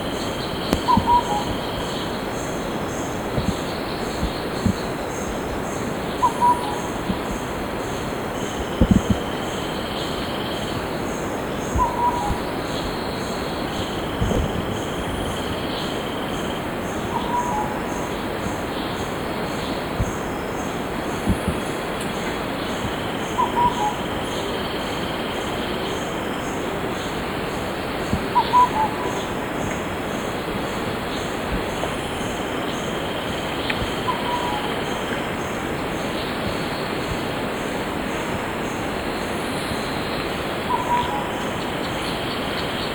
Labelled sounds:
Sulawesi Cuckoo (Cuculus crassirostris)
- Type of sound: song